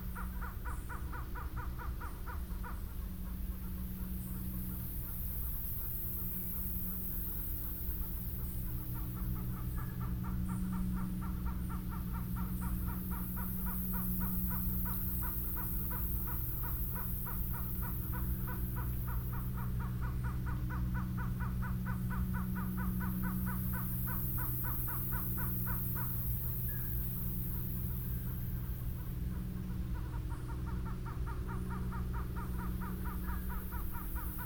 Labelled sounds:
Slaty-tailed Trogon (Trogon massena)
- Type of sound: song